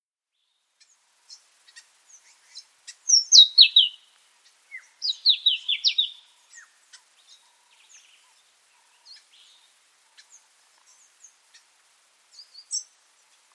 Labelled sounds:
Grey Sunbird (Cyanomitra veroxii)
- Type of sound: song
- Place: Ndlambe Local Municipality (near Port Alfred), Western District, Eastern Cape, South Africa
- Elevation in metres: 110
- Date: 2022-06-02 09:24
- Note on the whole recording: Two birds calling close to each other in a wooded valley